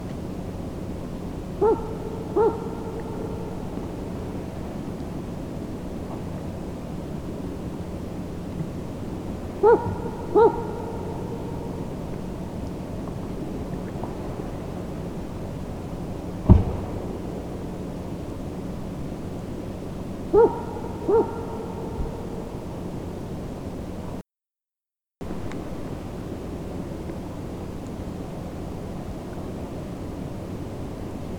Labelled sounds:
Ural Owl (Strix uralensis)
- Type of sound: alarm call, call
- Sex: female
- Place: Gisslaren, Uppland, Sweden
- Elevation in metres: 30
- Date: 2021-02-28 18:03
- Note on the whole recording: Female Strix uralensis barking after long turf war with Strix aluco